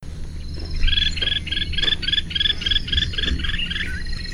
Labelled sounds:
African Grey Woodpecker (Dendropicos goertae)
- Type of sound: call
- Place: Lake Mburo National Park, Kiruhura, Western Region, Uganda
- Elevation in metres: 1300
- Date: 2020-03-01 11:00